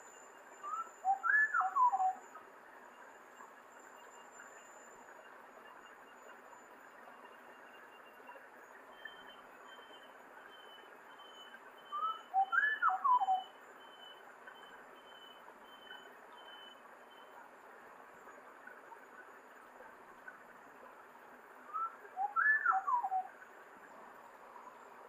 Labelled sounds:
Black-bellied Wren (Pheugopedius fasciatoventris)
- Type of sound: song